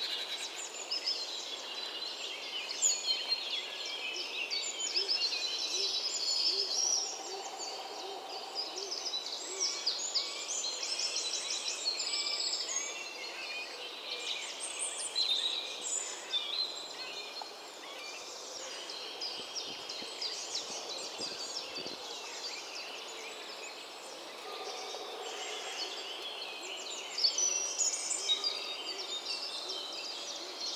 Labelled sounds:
Great Spotted Woodpecker (Dendrocopos major)
- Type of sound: drumming